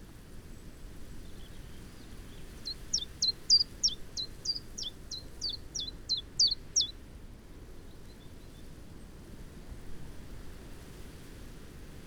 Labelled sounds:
Common Chiffchaff (Phylloscopus collybita)
- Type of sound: song
- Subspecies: collybita
- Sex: male
- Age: adult
- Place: Ryedale District (near West Lutton), North Yorkshire, England, United Kingdom
- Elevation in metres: 80
- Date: 2023-04-12 07:45